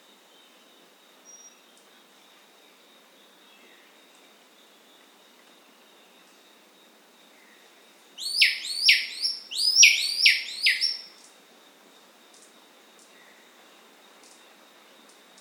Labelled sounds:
Cinnamon-vented Piha (Lipaugus lanioides)
- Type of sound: song